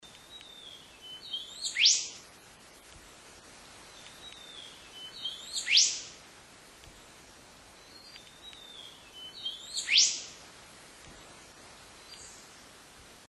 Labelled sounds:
Maroon-backed Whistler (Coracornis raveni)
- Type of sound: call
- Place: Anaso Track, Lore Lindu National Park, Sulawesi, Indonesia
- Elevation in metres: 2000
- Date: 2007-09-07 10:57